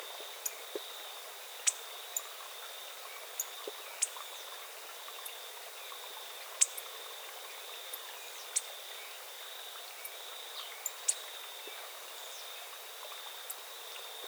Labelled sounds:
Black-faced Tanager (Schistochlamys melanopis)
- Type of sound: call
- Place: Chinchipe, Zamora-Chinchipe, Ecuador
- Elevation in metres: 1100
- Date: 2023-02-09 12:30